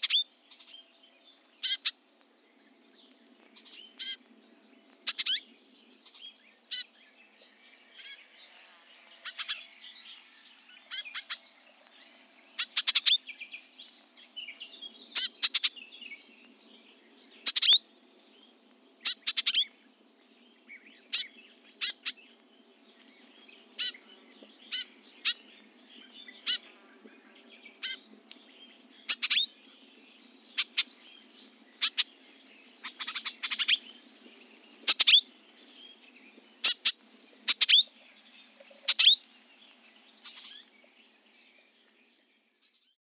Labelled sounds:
Icterine Warbler (Hippolais icterina)